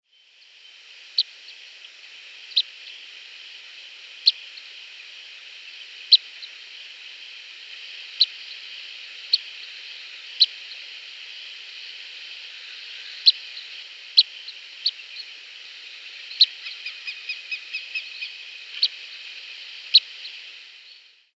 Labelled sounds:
Collared Plover (Charadrius collaris)
- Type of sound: call
- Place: Acambuco, Tartagal, Salta, Argentina
- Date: 2005-05-10